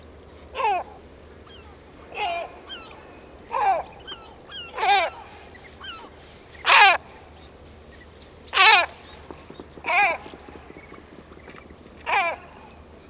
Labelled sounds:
Great Black-backed Gull (Larus marinus)
- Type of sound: flight call
- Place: Île-de-Sein, Finistère, Bretagne, France
- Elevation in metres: 0
- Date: 2020-09-01 08:00